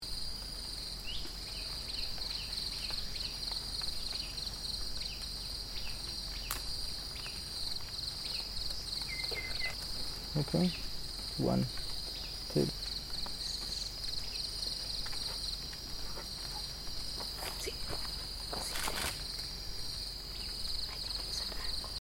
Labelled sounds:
Common Tailorbird (Orthotomus sutorius)
- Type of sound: song
- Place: Protection forest, first point count on forest edge, Laos university demostration forest, Vientiane Prefecture, Laos
- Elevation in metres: 240
- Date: 2018-11-08 06:30
- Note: same male as XC464773